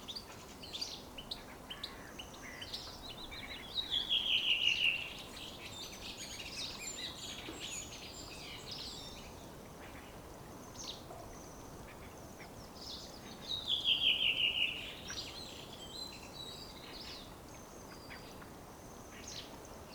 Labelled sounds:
Redwing (Turdus iliacus)
- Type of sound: song